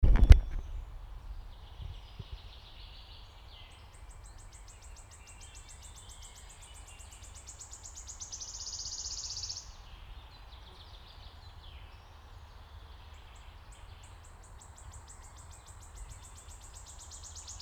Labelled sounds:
Wood Warbler (Phylloscopus sibilatrix)
- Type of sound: song
- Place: Gmina Święciechowa (near Leszno), leszczyński, wielkopolskie, Poland
- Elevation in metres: 100
- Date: 2019-05-31 11:00